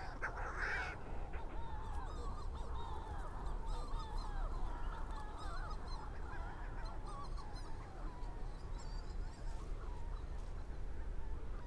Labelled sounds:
Manx Shearwater (Puffinus puffinus)
- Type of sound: call